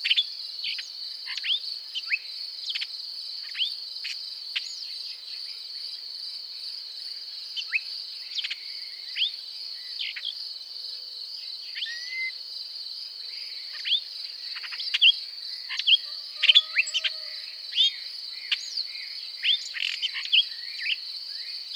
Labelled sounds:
Hooded Oriole (Icterus cucullatus)
- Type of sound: dawn song